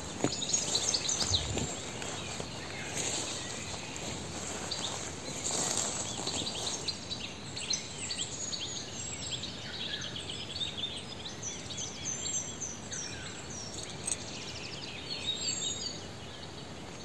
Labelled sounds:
European Goldfinch (Carduelis carduelis)
- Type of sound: song